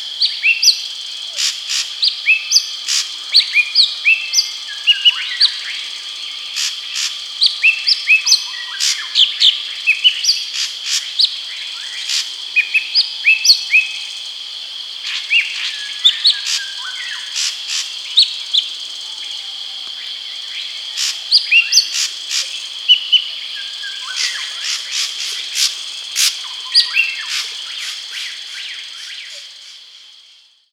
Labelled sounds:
Ashy Drongo (Dicrurus leucophaeus)
- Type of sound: song